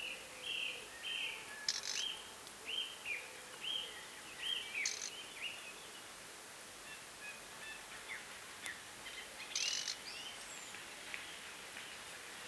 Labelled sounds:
Marsh Warbler (Acrocephalus palustris)